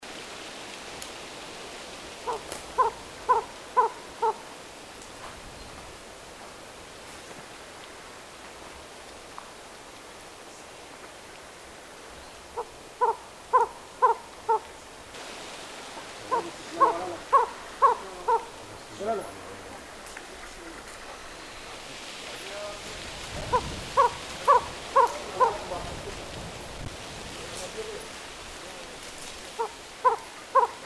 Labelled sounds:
Torotoroka Scops Owl (Otus madagascariensis)
- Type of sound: song
- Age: juvenile
- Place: Parc Mosa, Ifaty, Toliara, Madagascar
- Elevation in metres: 20
- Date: 2013-11-13 20:00